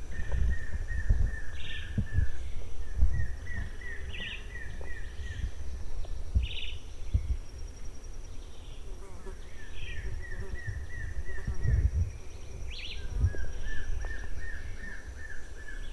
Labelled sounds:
White-bearded Antshrike (Biatas nigropectus)
- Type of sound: song